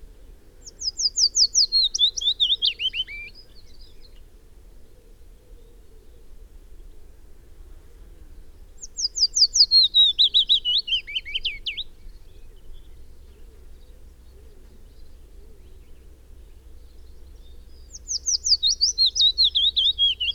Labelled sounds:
Willow Warbler (Phylloscopus trochilus)
- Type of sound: song